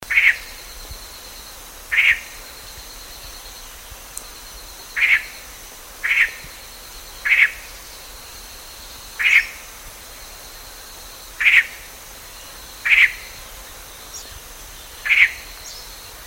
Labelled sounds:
Giant Nuthatch (Sitta magna)
- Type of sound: call
- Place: Sun Ju Viewpoint, Doi Lang, Thailand
- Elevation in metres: 2100
- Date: 2015-11-08 09:00